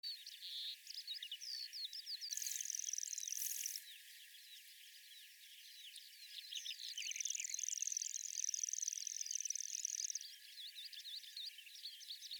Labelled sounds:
Common Grasshopper Warbler (Locustella naevia)
- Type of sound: song
- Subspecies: straminea
- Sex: male
- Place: Jizzakh District, Jizzakh Province, Uzbekistan
- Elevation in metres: 300
- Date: 2014-05-07 06:00